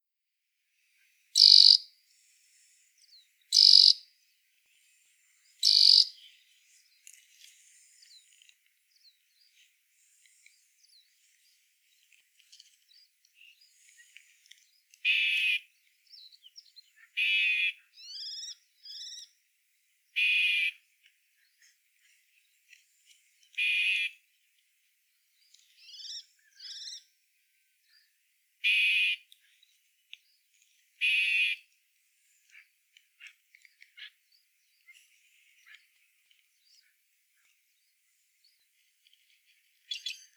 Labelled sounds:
Great Grey Shrike (Lanius excubitor)
- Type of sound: call
- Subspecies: koenigi
- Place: Abona (near Arona), Santa Cruz de Tenerife, Canarias, Spain
- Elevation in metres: 30
- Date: 2016-02-15 09:30